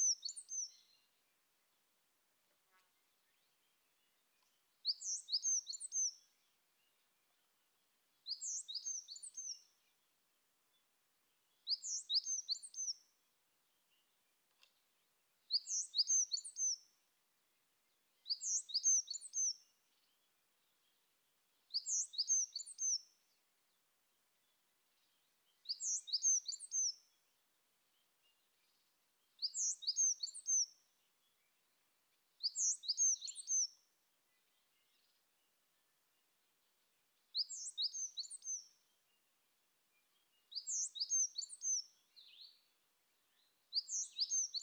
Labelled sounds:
Yellow-bellied Tit (Pardaliparus venustulus)
- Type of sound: song